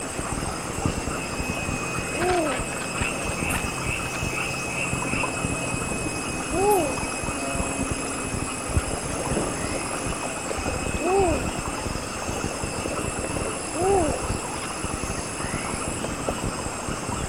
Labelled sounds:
Least Bittern (Ixobrychus exilis)
- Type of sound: call
- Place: Buena Vista, Santa Cruz, Bolivia
- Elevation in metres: 200
- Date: 1994-12-28
- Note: ID certainty 100%. (Archiv. tape 25 side A track 21 seq. C)